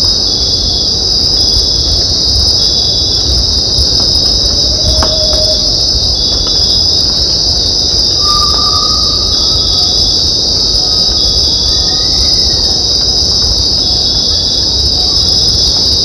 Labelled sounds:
Grey Tinamou (Tinamus tao)
- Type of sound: duet